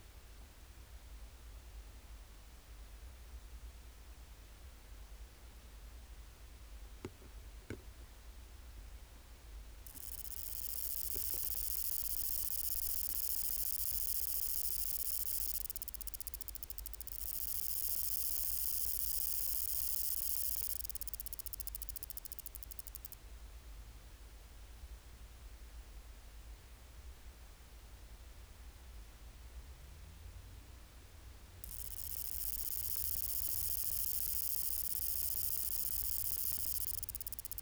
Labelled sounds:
Eurasian meadow katydid (Conocephalus dorsalis)
- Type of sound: calling song